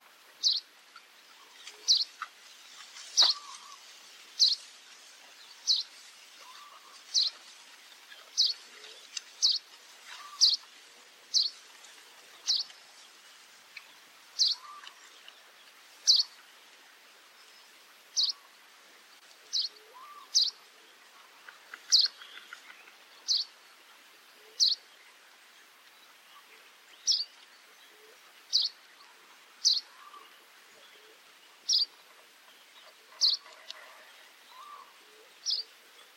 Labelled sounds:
Ashy-bellied White-eye (Zosterops citrinella)
- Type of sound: call
- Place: about 5 km from the Indonesian border, East Timor
- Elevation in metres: 5
- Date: 2005-05-03
- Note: Previously published on AVoCet as AV4350. Certainty: not specifically indicated; recordist normally sees birds recorded and indicates if any question. GPS: Google Earth. Habitat: in bamboo forest edge. noise reduction